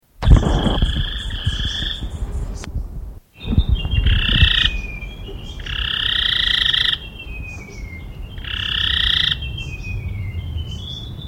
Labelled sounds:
Spillmann's Tapaculo (Scytalopus spillmanni)
- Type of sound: call, song
- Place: Bellavista-Mindo road, Pichincha, Ecuador
- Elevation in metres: 1900
- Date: 1999-10-03 09:00